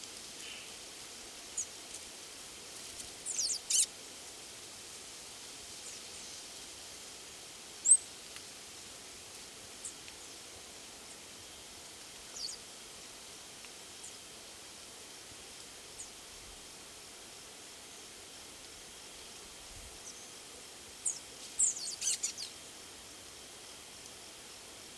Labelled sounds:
Blue Dacnis (Dacnis cayana)
- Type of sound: call